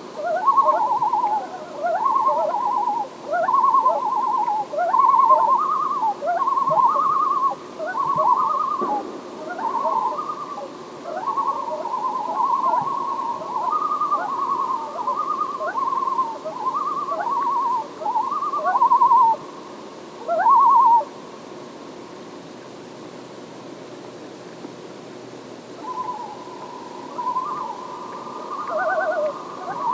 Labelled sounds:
Common Loon (Gavia immer)
- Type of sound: call